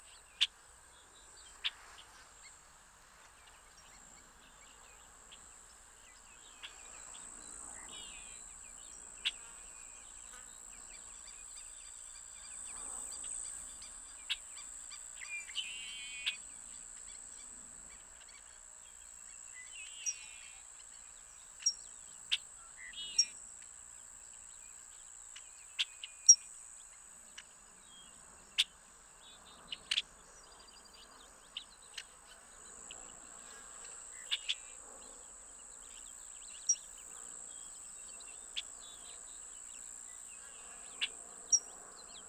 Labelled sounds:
Red-winged Blackbird (Agelaius phoeniceus)
- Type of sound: call, song
- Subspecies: gubernator
- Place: Texcoco Municipality, Estado de México, Mexico
- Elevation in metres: 2200
- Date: 2019-07-19 10:30